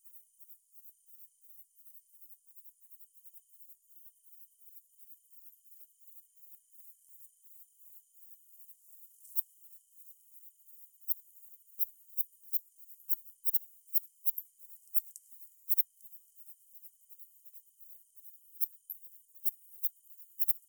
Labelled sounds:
Platycleis intermedia
- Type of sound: calling song